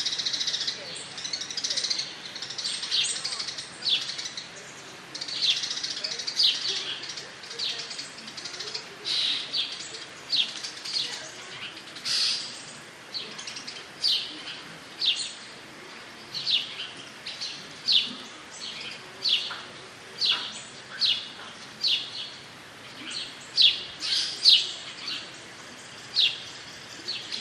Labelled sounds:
House Sparrow (Passer domesticus)
- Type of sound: call